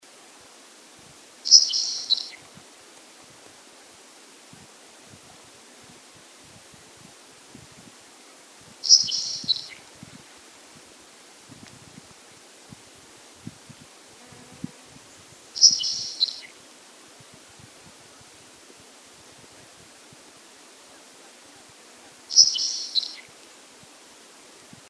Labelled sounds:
Nelson's Sparrow (Ammospiza nelsoni)
- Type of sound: song
- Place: 4 km west of Whitesand Lake, Saskatchewan, Canada
- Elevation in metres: 550
- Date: 2013-06-06 23:15
- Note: Recorded from ~4 metres distance on iPhone internal mic